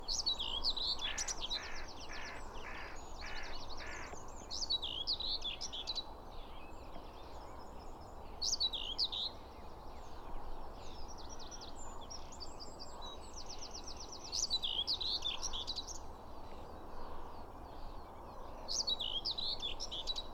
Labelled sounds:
Common Whitethroat (Curruca communis)
- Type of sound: song
- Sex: male
- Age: adult
- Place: Five Mile Point, Ireland
- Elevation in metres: 0
- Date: 2021-06-01 07:00